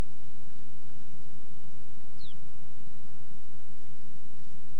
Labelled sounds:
Eurasian Skylark (Alauda arvensis)
- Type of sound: nocturnal flight call
- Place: Carne, Wexford, County Wexford, Ireland
- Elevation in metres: 0
- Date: 2022-09-14 00:00